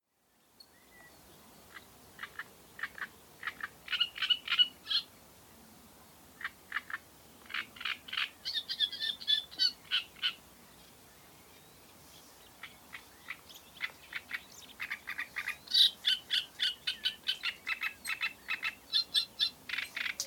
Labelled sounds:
Great Reed Warbler (Acrocephalus arundinaceus)
- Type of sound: song
- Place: Nijkerk, Nijkerk, Gelderland, Netherlands
- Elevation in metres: 0
- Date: 2020-05-16 06:30